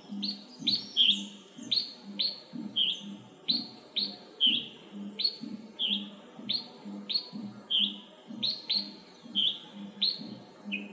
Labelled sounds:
Red-whiskered Bulbul (Pycnonotus jocosus)
- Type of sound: call